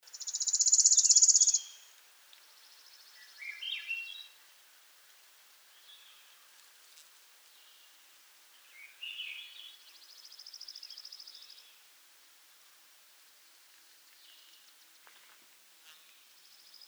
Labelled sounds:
Palm Warbler (Setophaga palmarum)
- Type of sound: song
- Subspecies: palmarum
- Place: Pipeline Mainline Road, Fort Nelson, British Columbia, Canada
- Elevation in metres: 300
- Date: 2014-06-17 08:40
- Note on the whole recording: Individual No 2 recorded here today